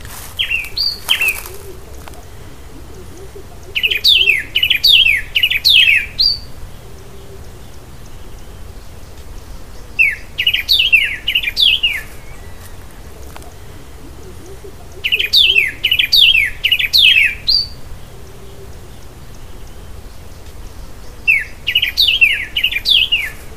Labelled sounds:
Long-billed Wren (Cantorchilus longirostris)
- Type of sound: aberrant, song
- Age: adult
- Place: Palmeira dos Índios, Alagoas, Brazil
- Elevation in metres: 260
- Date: 2021-12-25 08:30